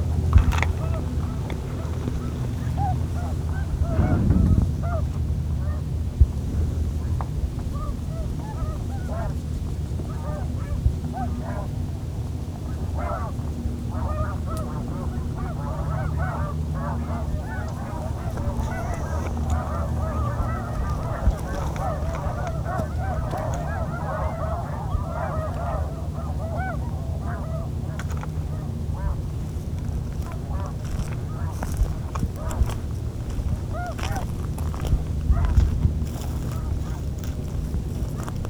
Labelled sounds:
Snow Goose (Anser caerulescens)
- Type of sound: call